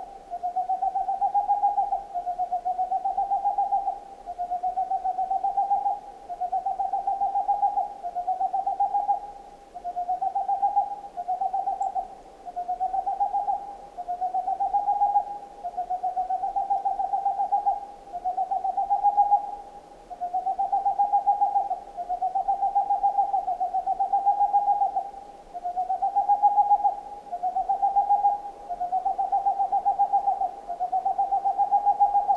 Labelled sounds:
Boreal Owl (Aegolius funereus)